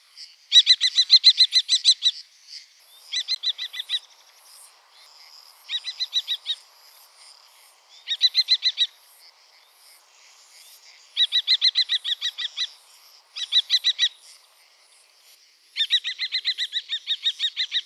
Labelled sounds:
Common Kestrel (Falco tinnunculus)
- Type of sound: call, flight call, pair calling
- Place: Guzargues, Hérault, Occitanie, France
- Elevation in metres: 140
- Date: 2017-06-27 20:00